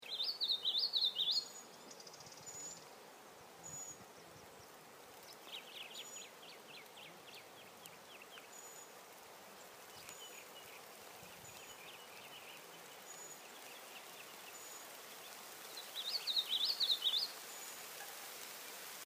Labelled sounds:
Bahama Yellowthroat (Geothlypis rostrata)
- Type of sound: song
- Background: Small persistent spinking and other birdsong in the background (species unknown)
- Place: Central Abaco, Bahamas
- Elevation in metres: 15
- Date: 2013-06-07 17:00
- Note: Unmodified recording made in Abaco backcountry, in formerly cultivated area (now cow-grass) on the western edge of the pine forest. Bird was responsive to pishing, and was as interested in being watched as I was in watching it. Two clear calls over a 20 second recording